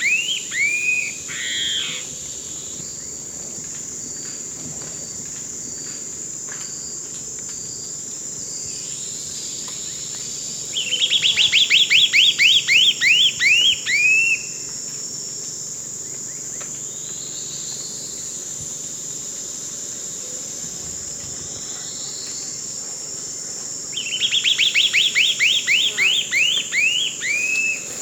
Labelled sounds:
Lunulated Antbird (Oneillornis lunulatus)
- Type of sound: song